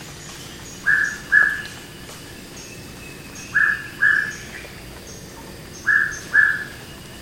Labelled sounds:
Hooded Pitta (Pitta sordida)
- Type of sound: song
- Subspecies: mulleri
- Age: adult
- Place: Way Kambas NP, Lampung, Sumatra, Indonesia
- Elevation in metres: 30
- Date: 2016-04-12 09:00